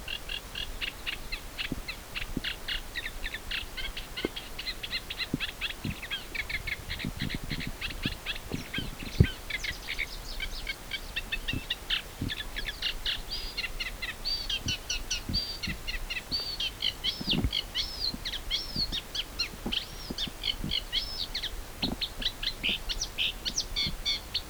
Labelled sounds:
Eurasian Reed Warbler (Acrocephalus scirpaceus)
- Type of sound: song